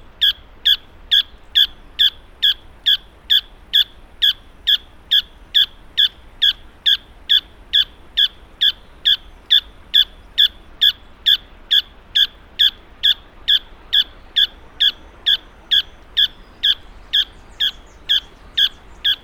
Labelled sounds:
Vilcabamba Tapaculo (Scytalopus urubambae)
- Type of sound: song